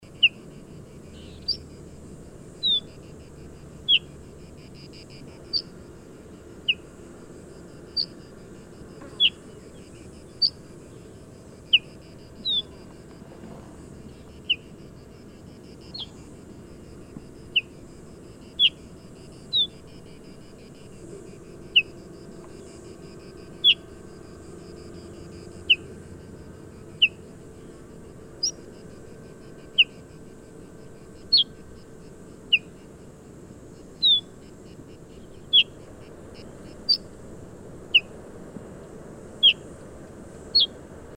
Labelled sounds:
Ortolan Bunting (Emberiza hortulana)
- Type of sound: alarm call, call
- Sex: male
- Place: Serra de Rubió, Spain
- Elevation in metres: 800
- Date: 2017-06-27 22:00
- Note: Male perched holding food on bill